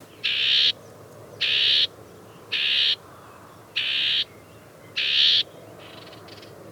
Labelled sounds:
Common Whitethroat (Curruca communis)
- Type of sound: alarm call
- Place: near Rufforth, York, England, United Kingdom
- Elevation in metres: 10
- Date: 2021-06-24 06:00